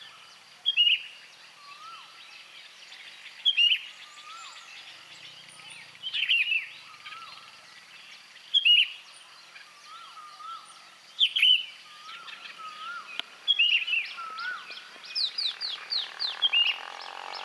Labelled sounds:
Sooty-headed Bulbul (Pycnonotus aurigaster)
- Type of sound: call, song
- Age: adult
- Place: Kaeng Krachan. Nana Resort and adjacent farmland, Thailand
- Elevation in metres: 60
- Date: 2023-02-14 08:39